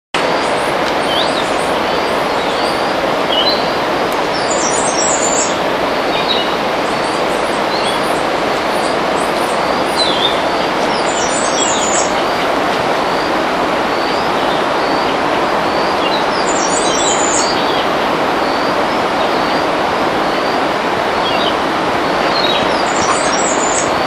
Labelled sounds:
Andean Solitaire (Myadestes ralloides)
- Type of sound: song
- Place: Baños de Agua Santa, Cantón Baños, Tungurahua, Ecuador
- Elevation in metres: 2401
- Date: 2016-04-25 9:27
- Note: a few birds calling. small finch or warbler I believe 4/25.9:27am.lowpoint